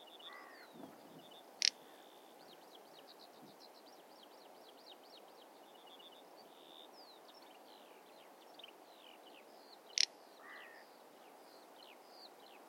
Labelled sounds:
Little Bustard (Tetrax tetrax)
- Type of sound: song